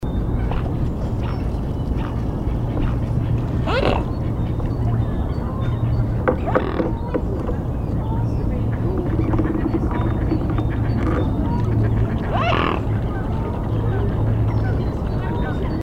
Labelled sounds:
Mute Swan (Cygnus olor)
- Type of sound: call, grunt
- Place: Fishers Green, Lea Valley Park, United Kingdom
- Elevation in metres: 20
- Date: 2014-02-12 14:30